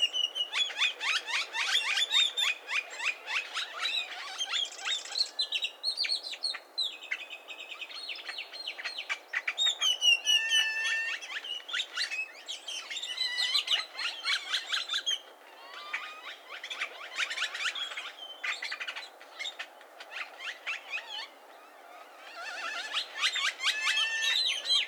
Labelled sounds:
Great-tailed Grackle (Quiscalus mexicanus)